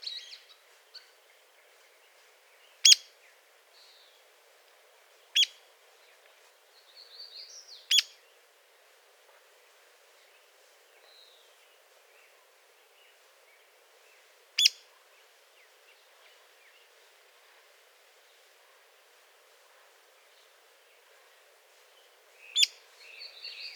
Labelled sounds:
Arizona Woodpecker (Leuconotopicus arizonae)
- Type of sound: begging call